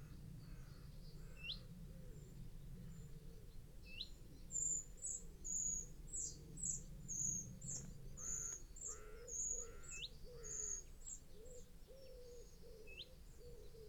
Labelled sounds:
Willow Warbler (Phylloscopus trochilus)
- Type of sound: call